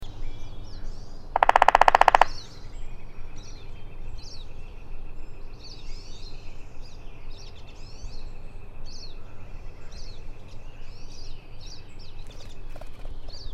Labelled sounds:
Downy Woodpecker (Dryobates pubescens)
- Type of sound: drumming
- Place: Swan Lake, Victoria, Vancouver Island, BC, Canada
- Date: 2013-04-14 08:44